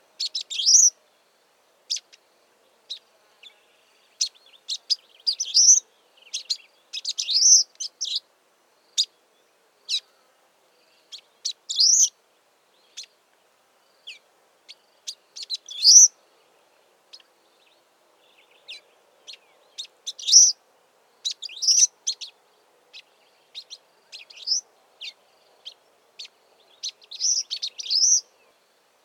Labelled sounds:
Common Waxbill (Estrilda astrild)
- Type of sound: song
- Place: Makana Local Municipality (near KwaNdwanyana), Amatole, Eastern Cape, South Africa
- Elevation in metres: 70
- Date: 2022-04-02 11:00